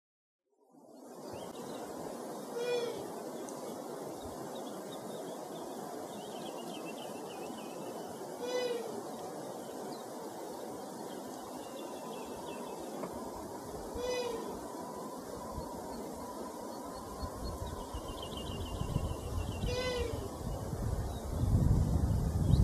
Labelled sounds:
Long-eared Owl (Asio otus)
- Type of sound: call
- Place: Mt. Coscerno, Umbria Region, Italy
- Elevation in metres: 800
- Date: 2014-02-17 06:30
- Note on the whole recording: A female calling in an european black pine forest.Sound filtered for reducing wind's noise